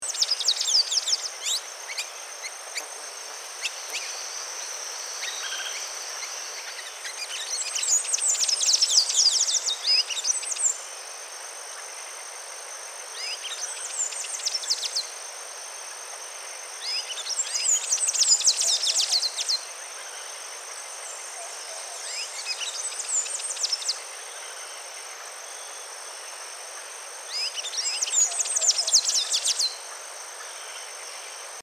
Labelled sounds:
Palm Tanager (Thraupis palmarum)
- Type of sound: song
- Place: Shaime, Zamora-Chinchipe, Ecuador
- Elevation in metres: 900
- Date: 2007-12-24 17:00